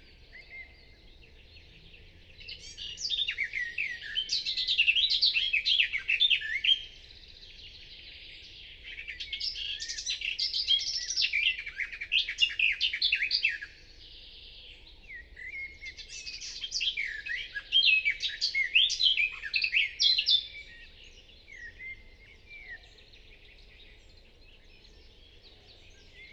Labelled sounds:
Garden Warbler (Sylvia borin)
- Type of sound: song